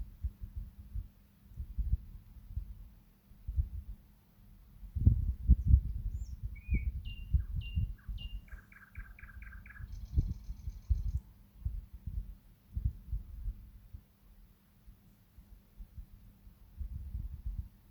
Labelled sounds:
Thrush Nightingale (Luscinia luscinia)
- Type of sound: song